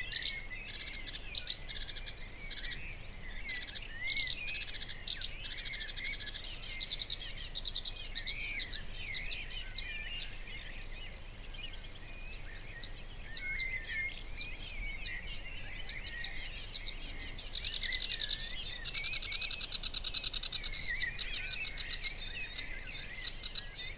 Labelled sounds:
Sedge Warbler (Acrocephalus schoenobaenus)
- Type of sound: song